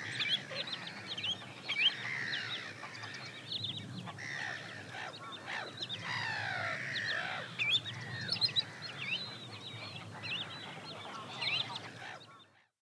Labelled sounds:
Spotted Redshank (Tringa erythropus)
- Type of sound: call